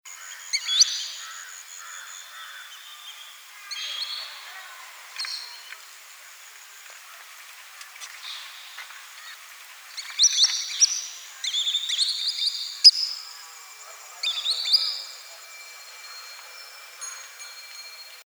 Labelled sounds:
Green Sandpiper (Tringa ochropus)
- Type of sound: flight call
- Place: Melghat Tiger Reserve, Maharashtra, India
- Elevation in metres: 650
- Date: 2014-01-24 15:07